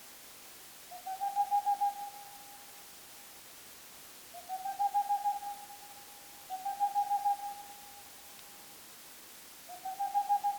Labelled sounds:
Boreal Owl (Aegolius funereus)